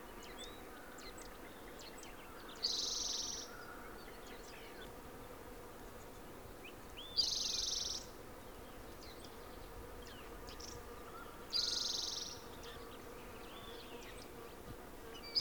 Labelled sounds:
Spotted Towhee (Pipilo maculatus)
- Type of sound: song